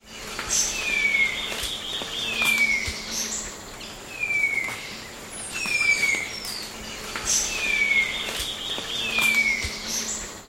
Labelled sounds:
Slaty-capped Shrike-Vireo (Vireolanius leucotis)
- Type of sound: song
- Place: Rio Grande forest reserve, Bolívar, Venezuela
- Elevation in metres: 160
- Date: 2010-12-12 00:00